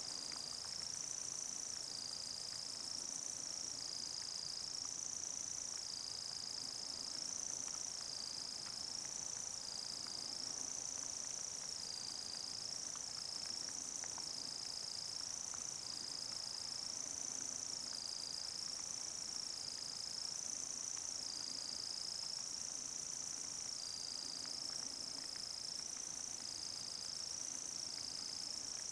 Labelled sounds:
Common Grasshopper Warbler (Locustella naevia)
- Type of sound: song